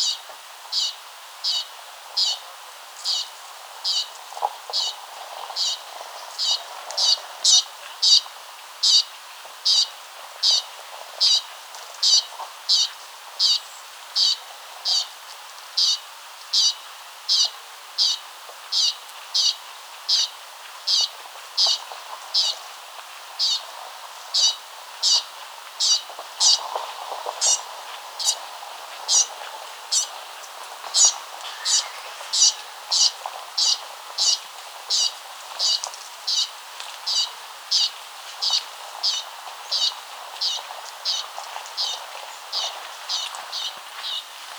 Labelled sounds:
Common Redpoll (Acanthis flammea)
- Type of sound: begging call